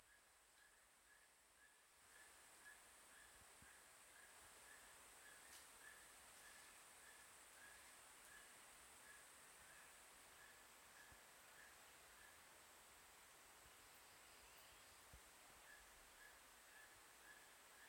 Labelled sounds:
Keel-billed Toucan (Ramphastos sulfuratus)
- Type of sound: song
- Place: Children's Eternal Rain Forest Bajo del Tigre, Costa Rica
- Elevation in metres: 1400
- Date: 2019-02-16 15:35